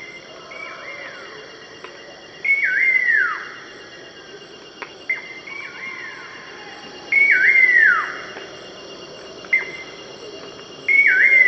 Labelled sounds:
Great Eared Nightjar (Lyncornis macrotis)
- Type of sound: song